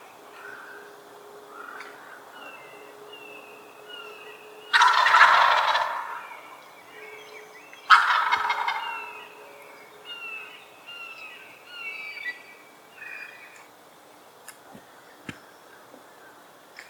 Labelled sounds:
Wild Turkey (Meleagris gallopavo)
- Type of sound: song, gobble
- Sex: male
- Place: Lake City, Columbia County, Florida, United States
- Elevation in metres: 30
- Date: 2019-04-03 08:00
- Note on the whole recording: Four less than 3 year old Gobblers, one more than 3 year old Gobbler, one Jake, and two hens together, seen and photographed. Gobbler ages estimated based on spur length and shape. Despite presence of hens, the younger Gobblers were quite vocal. The older Gobbler stayed a bit away from the younger males and sounded off only rarely. Noise reduction filter applied in Audacity